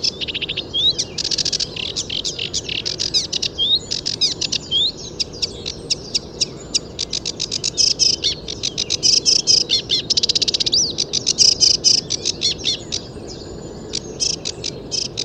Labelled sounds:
Sedge Warbler (Acrocephalus schoenobaenus)
- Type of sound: song